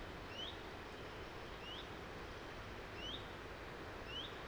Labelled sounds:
Common Chiffchaff (Phylloscopus collybita)
- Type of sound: call
- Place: Kiesgrube Tettnanger Wald Tettnang Bodenseekreis FN, Baden-Württemberg, Germany
- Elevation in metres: 420
- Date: 2023-05-18 20:30